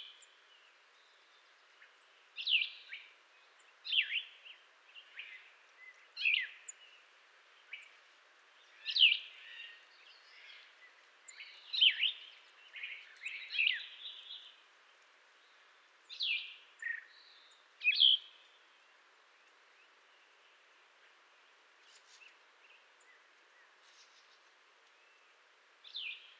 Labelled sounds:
Plumbeous Vireo (Vireo plumbeus)
- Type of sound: song